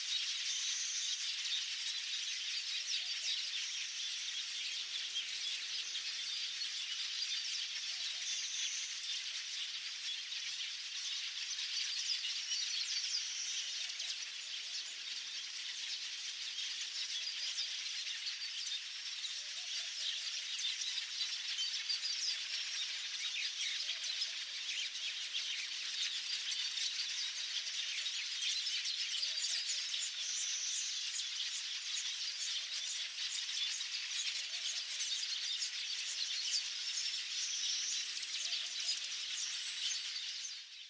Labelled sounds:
Village Weaver (Ploceus cucullatus)